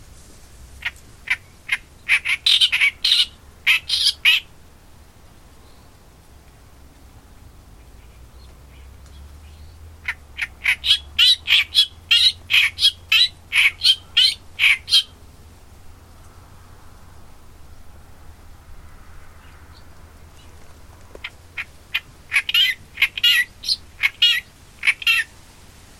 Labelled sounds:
Clamorous Reed Warbler (Acrocephalus stentoreus)
- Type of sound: song
- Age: adult
- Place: Dead Sea Region (near Neve Zohar), Be'er Sheva, South District, Israel
- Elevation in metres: -390
- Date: 2018-02-15 15:30
- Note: No modification. The bird sang from a reed belt along a ditch or little pool. The same bird as on XC640916